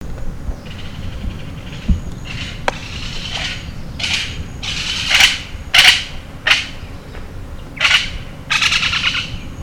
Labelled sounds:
Ringed Kingfisher (Megaceryle torquata)
- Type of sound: flight call
- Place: Oriximiná, Pará, Brazil
- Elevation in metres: 20
- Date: 2016-07-15 07:00